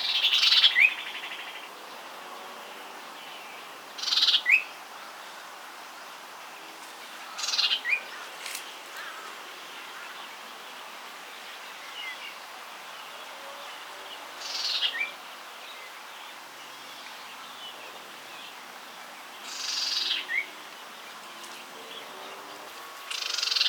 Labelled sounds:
Common Iora (Aegithina tiphia)
- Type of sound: call